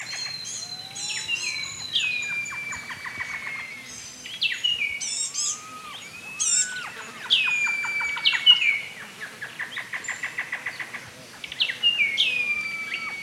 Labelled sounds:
Flammulated Flycatcher (Ramphotrigon flammulatum)
- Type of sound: song
- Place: Playa de Oro Road, Colima, Mexico
- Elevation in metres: 0
- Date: 2002-03-28 09:30
- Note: ID certainty 100%. (Archiv. tape 143 side A track 44 seq. A)